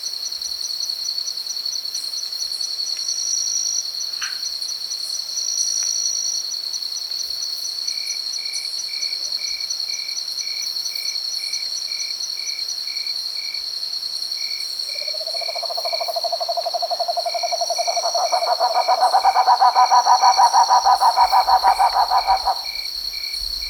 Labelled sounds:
Long-tufted Screech Owl (Megascops sanctaecatarinae)
- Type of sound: song